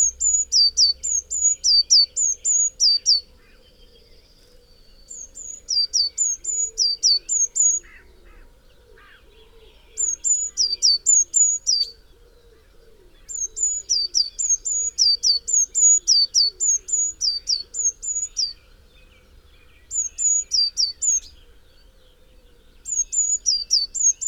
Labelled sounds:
Eurasian Blue Tit (Cyanistes caeruleus)